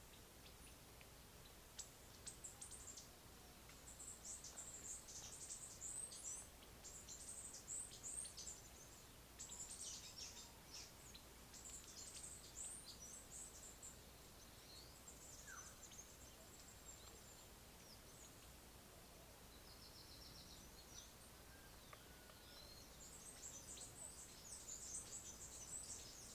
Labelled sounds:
Blue-backed Conebill (Conirostrum sitticolor)